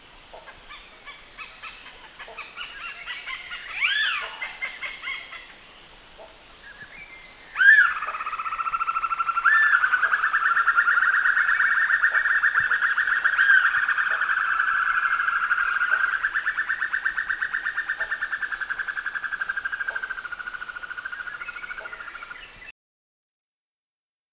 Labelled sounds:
Banded Broadbill (Eurylaimus javanicus)
- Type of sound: call